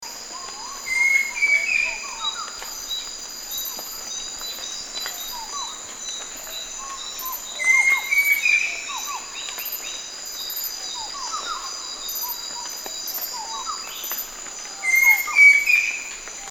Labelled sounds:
Hook-billed Kingfisher (Melidora macrorrhina)
- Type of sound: song
- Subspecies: jobiensis
- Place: Nimbokrang, Papua, Indonesia
- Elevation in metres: 70
- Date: 2014-07-28 05:28